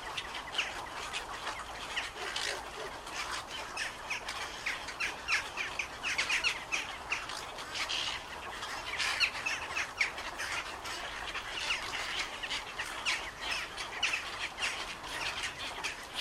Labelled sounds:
Western Cattle Egret (Bubulcus ibis)
- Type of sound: call